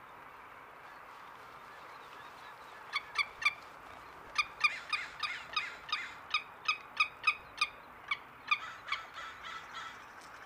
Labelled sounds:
Willet (Tringa semipalmata)
- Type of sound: flight call